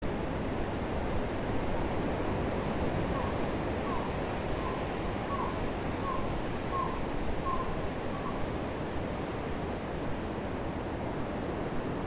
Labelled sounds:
Resplendent Quetzal (Pharomachrus mocinno)
- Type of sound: song
- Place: Monteverde, Provincia de Guanacaste, Costa Rica
- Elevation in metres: 1600
- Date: 2017-01-15 08:30